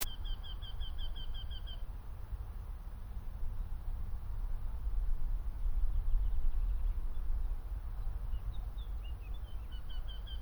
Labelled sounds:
Eurasian Wryneck (Jynx torquilla)
- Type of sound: song
- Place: Levico Terme, Provincia di Trento, Trentino-Alto Adige, Italy
- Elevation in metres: 440
- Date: 2014-04-18 13:00